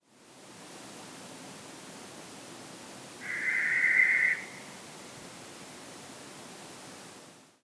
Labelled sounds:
Western Barn Owl (Tyto alba)
- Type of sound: call
- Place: Hoya de Huesca/Plana de Uesca (near Agüero), Huesca, Aragón, Spain
- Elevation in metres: 650
- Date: 2021-02-05 00:00
- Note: High-pass 500hz Noise-reduction -5db Normalized -12db Sound trapped